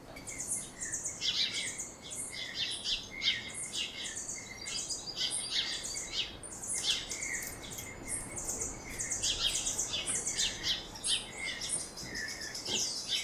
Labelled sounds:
Glittering-throated Emerald (Chionomesa fimbriata)
- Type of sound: song
- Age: adult
- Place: São Sebastião, Praia da Juréia São Paulo-SP Brasil, Brazil
- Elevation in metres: 10
- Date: 2022-09-27 6:16
- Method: in the hand